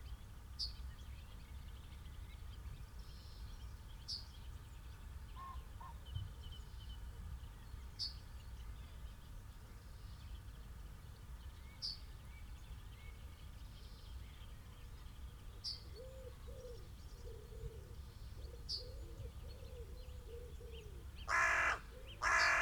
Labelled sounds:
Carrion Crow (Corvus corone)